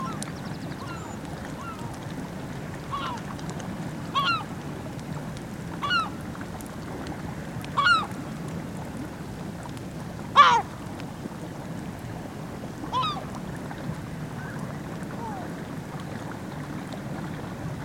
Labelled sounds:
European Herring Gull (Larus argentatus)
- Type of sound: nocturnal flight call
- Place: Ireland (near Ballyvoge), Cork, County Cork, Ireland
- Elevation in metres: 50
- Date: 2021-08-10 02:00